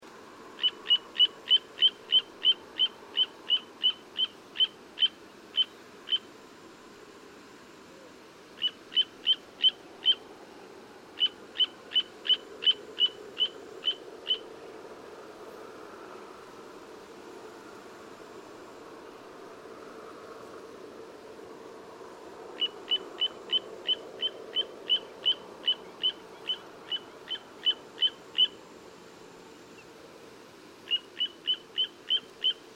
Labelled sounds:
Little Ringed Plover (Charadrius dubius)
- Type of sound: call
- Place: Llacunes de Montral, Spain
- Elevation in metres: 240
- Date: 2018-08-06 08:30